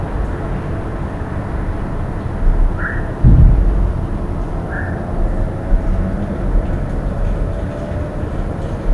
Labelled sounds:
Black-crowned Night Heron (Nycticorax nycticorax)
- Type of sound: flight call
- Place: Reims, Marne., France
- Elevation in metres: 100
- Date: 2018-09-08 00:41
- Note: Probably a Black-crowned Night Heron (Nycticorax nycticorax) ?